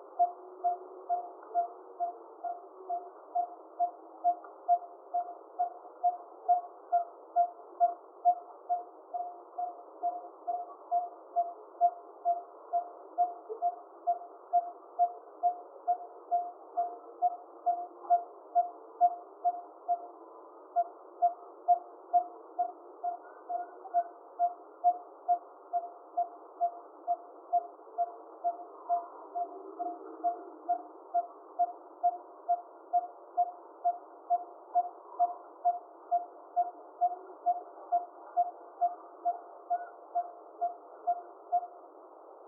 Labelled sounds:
Coppersmith Barbet (Psilopogon haemacephalus)
- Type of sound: song